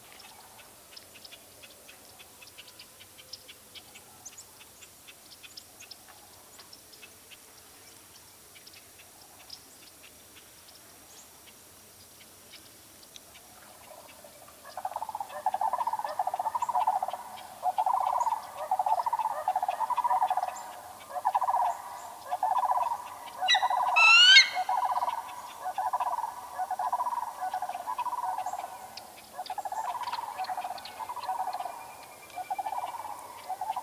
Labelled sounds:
Bald Eagle (Haliaeetus leucocephalus)